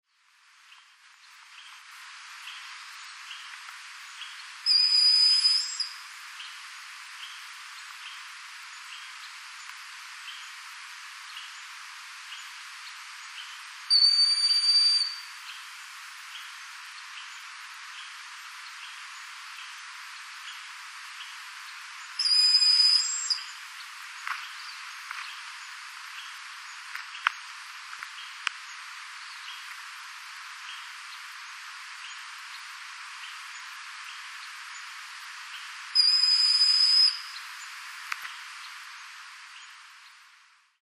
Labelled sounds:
Broad-winged Hawk (Buteo platypterus)
- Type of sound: call
- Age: juvenile
- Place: Mugaha Creek, Mackenzie, British Columbia, Canada
- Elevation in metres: 700
- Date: 2010-08-12 15:30
- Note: A recently fledged, local hatch in company of second juv and adult